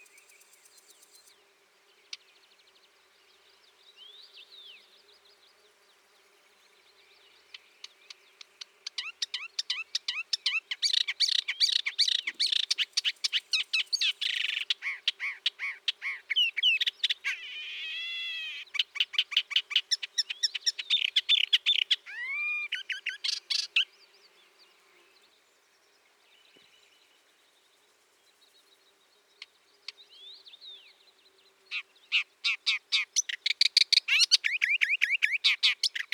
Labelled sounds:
Thick-billed Warbler (Arundinax aedon)
- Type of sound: song